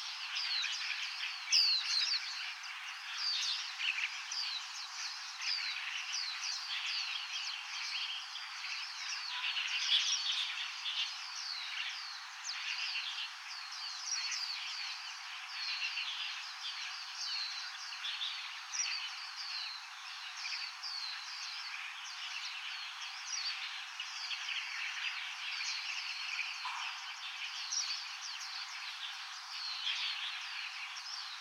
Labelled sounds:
Light-vented Bulbul (Pycnonotus sinensis)